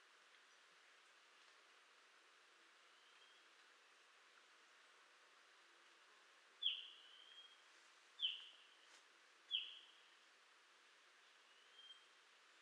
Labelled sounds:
Guatemalan Tyrannulet (Zimmerius vilissimus)
- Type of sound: call